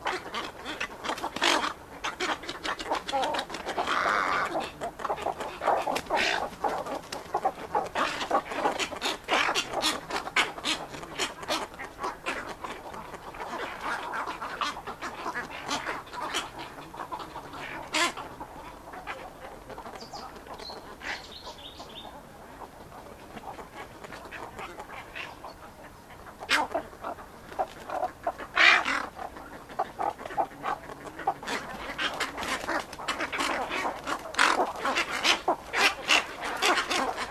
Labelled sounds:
Western Cattle Egret (Bubulcus ibis)
- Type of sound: call
- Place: La Puebla del Río, Sevilla, Andalucía, Spain
- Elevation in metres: 10
- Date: 2016-02-07 18:30